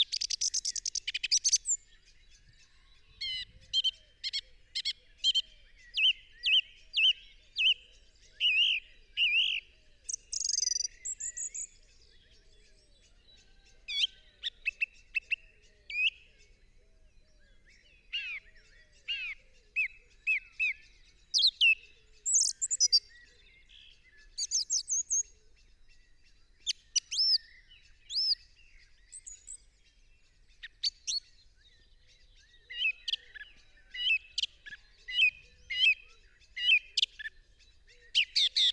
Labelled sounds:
Song Thrush (Turdus philomelos)
- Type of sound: song